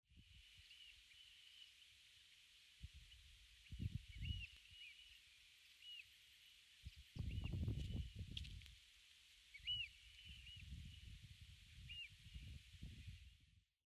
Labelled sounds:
Eurasian Oystercatcher (Haematopus ostralegus)
- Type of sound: call, flight call
- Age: adult
- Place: Great Britain, Conwy Principal Area, Wales, United Kingdom
- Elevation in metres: 160
- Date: 2021-06-06 17:00